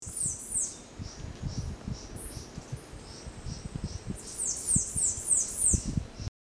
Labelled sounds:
Bananaquit (Coereba flaveola)
- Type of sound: song
- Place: Cerro Gaital, Anton, Cocle, Panama
- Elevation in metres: 900
- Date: 2013-04-01 10:00
- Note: saw a mixed flock of warbler - this must be definately a warbler song.... - it's a Bananaquit